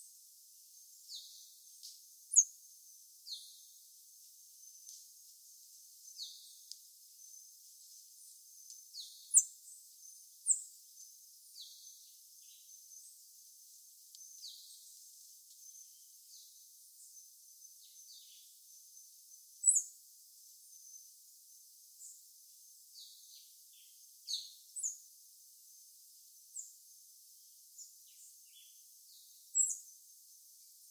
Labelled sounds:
Orangequit (Euneornis campestris)
- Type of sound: call
- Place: Ecclesdown Rd, Jamaica
- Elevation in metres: 300
- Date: 2016-03-09 16:30